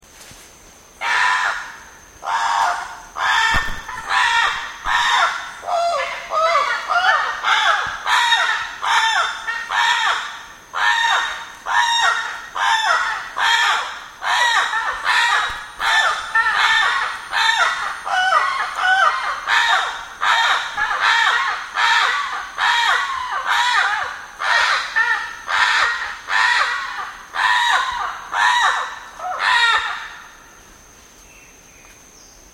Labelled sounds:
Red-throated Caracara (Ibycter americanus)
- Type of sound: call
- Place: Burbayar Lodge, Nusagandi, Panama
- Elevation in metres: 400
- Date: 2009-03-28 15:00